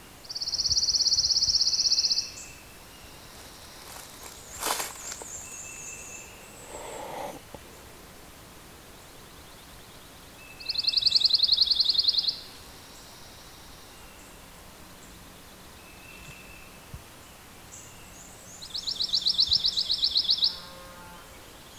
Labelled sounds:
Pine Warbler (Setophaga pinus)
- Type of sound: song
- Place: Singleton, Grimes County, Texas, United States
- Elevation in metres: 100
- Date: 1990-03-24 09:00
- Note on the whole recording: Habitat was a pine forest. Equipment was Panasonic SV250 cassette recorder and a Sennheiser ME88 microphone. The original recording is now archived at the Dudley T. Dougherty Natural Sounds Collection at Normanna, Texas